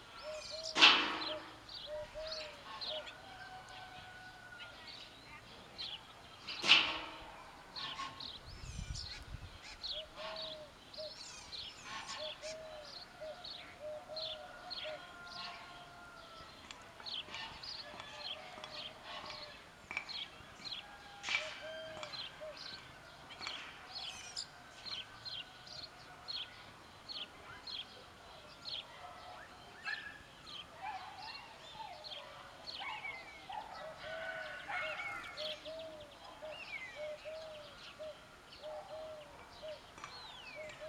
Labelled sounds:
Common Starling (Sturnus vulgaris)
- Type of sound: song